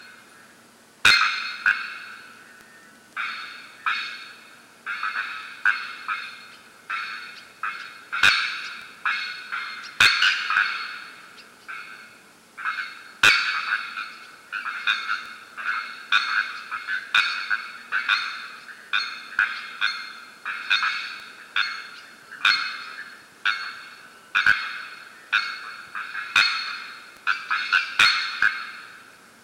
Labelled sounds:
Bearded Bellbird (Procnias averano)
- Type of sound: song
- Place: Upper escalera, Bolivar, Venezuela
- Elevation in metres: 1000
- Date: 2002-07-27 11:00
- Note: ID certainty 100%. (Archiv. tape 154 side B track 20 seq. A)